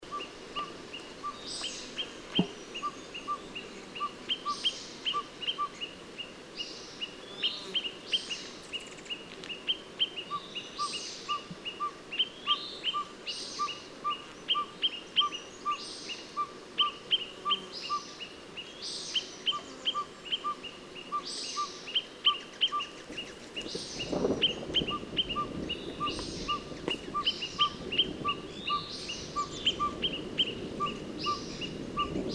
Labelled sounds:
Mountain Pygmy Owl (Glaucidium gnoma)
- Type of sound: call
- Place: Arroyo Hondo, Km 260 on Carretera 16 west of Yécora, Sonora, Mexico
- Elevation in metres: 1600
- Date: 2013-08-16 15:46
- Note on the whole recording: Individual No 3 recorded on this date (including two up on the mesa, a different site for XC)